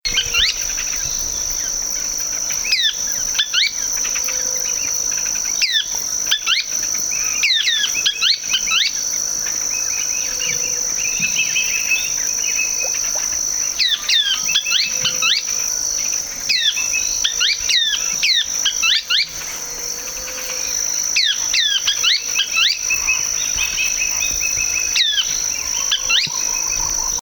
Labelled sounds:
Plain-crowned Spinetail (Synallaxis gujanensis)
- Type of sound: call, song
- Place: Mamore, Departamento del Beni, Bolivia
- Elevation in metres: 150
- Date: 2019-04-06 17:45